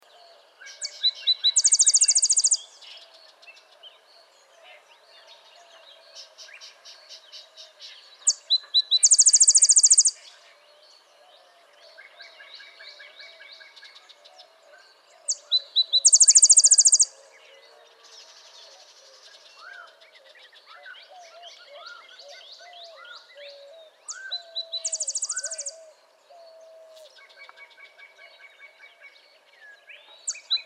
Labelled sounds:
Rufous-winged Sparrow (Peucaea carpalis)
- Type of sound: song
- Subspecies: bangsi
- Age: adult
- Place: Parque La Colorada, Álamos, Sonora, Mexico
- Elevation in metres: 400
- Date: 2019-07-26 07:03
- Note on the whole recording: not seen; singing from a cleared/disturbed area in a TDF park